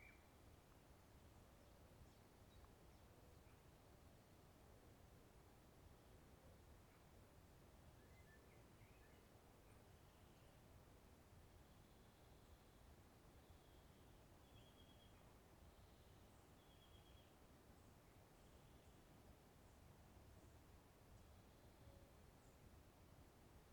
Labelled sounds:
Common Chiffchaff (Phylloscopus collybita)